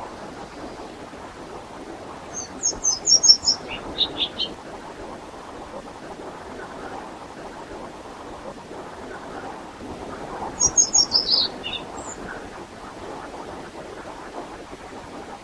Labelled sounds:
Semicollared Flycatcher (Ficedula semitorquata)